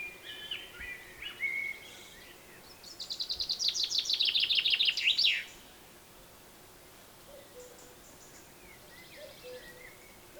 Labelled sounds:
Common Chaffinch (Fringilla coelebs)
- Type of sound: song